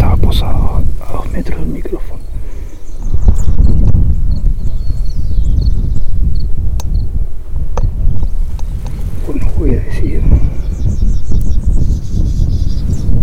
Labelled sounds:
Greater Yellow Finch (Sicalis auriventris)
- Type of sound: song